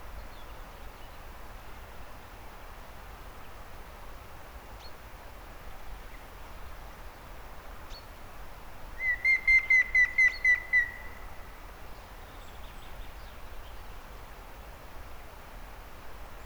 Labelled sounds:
Grey-headed Woodpecker (Picus canus)
- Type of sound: song